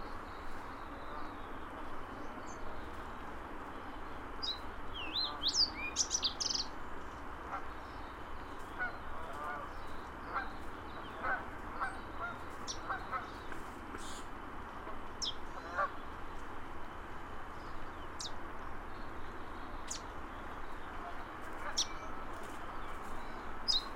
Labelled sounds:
Sooty Fox Sparrow (Passerella unalaschcensis)